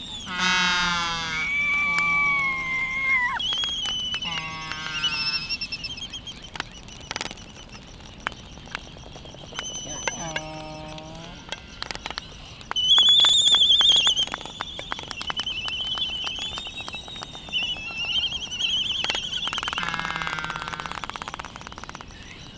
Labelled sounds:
Laysan Albatross (Phoebastria immutabilis)